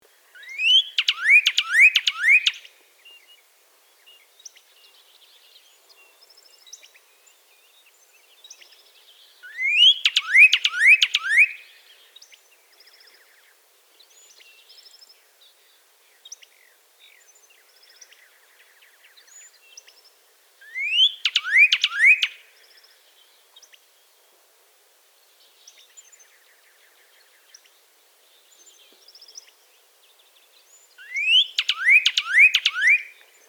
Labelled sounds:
Pyrrhuloxia (Cardinalis sinuatus)
- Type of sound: song
- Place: Blue Creek, Big Bend Naitonal Park, Brewster Co., Texas, United States
- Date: 2009-05-17 10:40